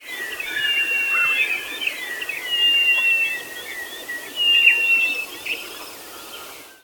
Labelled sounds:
Black-eared Cuckoo (Chrysococcyx osculans)
- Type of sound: call
- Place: Euabalong, Cobar Shire Council, New South Wales, Australia
- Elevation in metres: 180
- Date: 2016-09-08 06:30